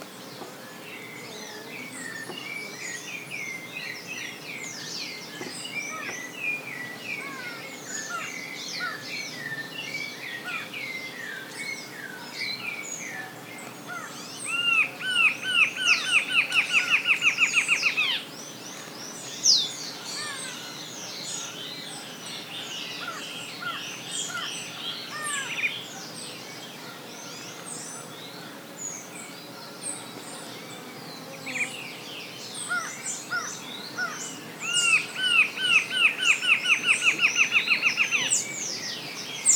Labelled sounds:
Rufous-capped Antshrike (Thamnophilus ruficapillus)
- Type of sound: song